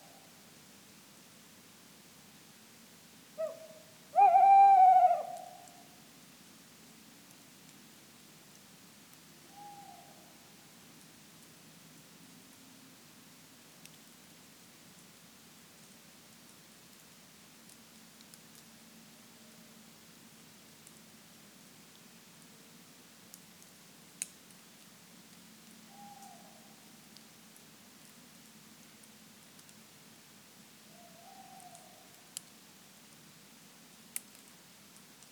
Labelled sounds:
Tawny Owl (Strix aluco)
- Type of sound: song